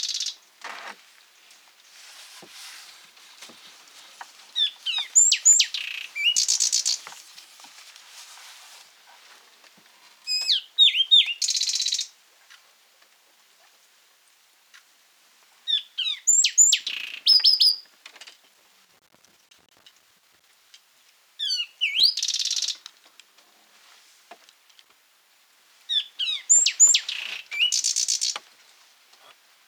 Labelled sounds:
Zapata Wren (Ferminia cerverai)
- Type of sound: song